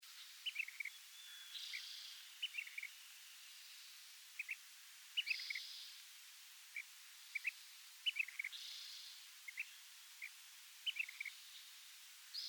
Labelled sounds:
Ash-throated Flycatcher (Myiarchus cinerascens)
- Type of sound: dawn song
- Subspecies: cinerascens
- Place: Santa Ana River Valley, San Bernardino Mountains, United States
- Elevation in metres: 1800
- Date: 2001-06-03 05:15